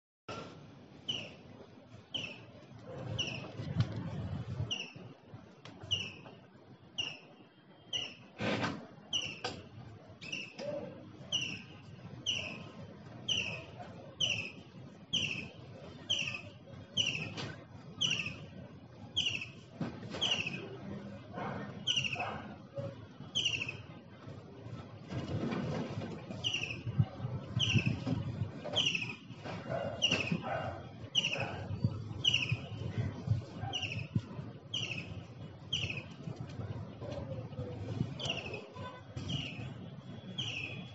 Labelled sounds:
White-throated Kingfisher (Halcyon smyrnensis)
- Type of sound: call
- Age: adult
- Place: Chennai, Tiruvallur, Tamil Nadu, India
- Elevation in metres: 0
- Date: 2021-12-27 17:00